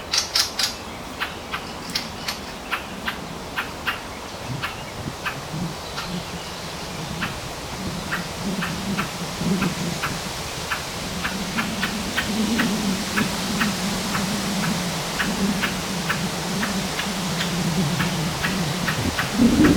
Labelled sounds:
Fieldfare (Turdus pilaris)
- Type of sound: alarm call